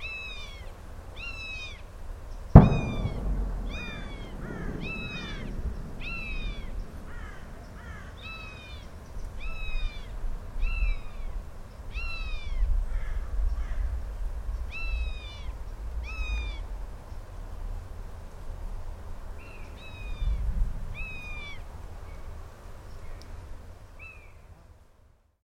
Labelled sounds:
Common Buzzard (Buteo buteo)